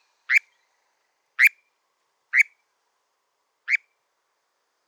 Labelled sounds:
European Nightjar (Caprimulgus europaeus)
- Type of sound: call, flight call
- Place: Rochefort-en-Yvelines, Yvelines, Île-de-France, France
- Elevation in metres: 110
- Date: 2020-05-16 21:00